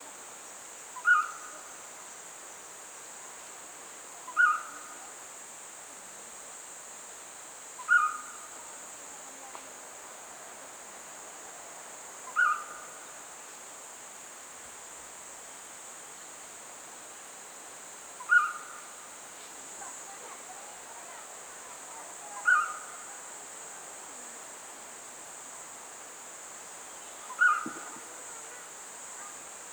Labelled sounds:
Yellow-fronted Barbet (Psilopogon flavifrons)
- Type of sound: call
- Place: Kalawana, Ratnapura, Sabaragamuwa Province, Sri Lanka
- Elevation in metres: 300
- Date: 2015-01-25 17:00